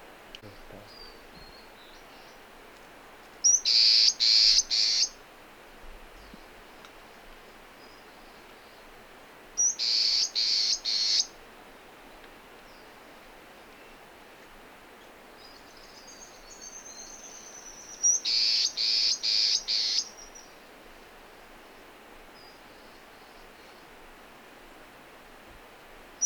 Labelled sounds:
Rufous-tailed Antbird (Drymophila genei)
- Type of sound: song